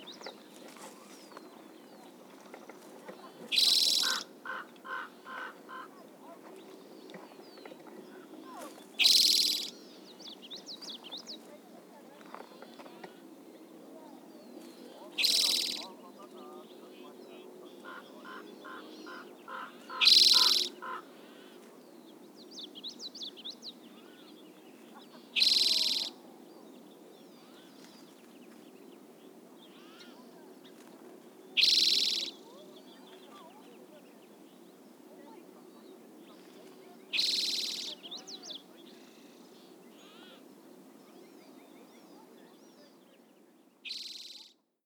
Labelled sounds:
Spotted Towhee (Pipilo maculatus)
- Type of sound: song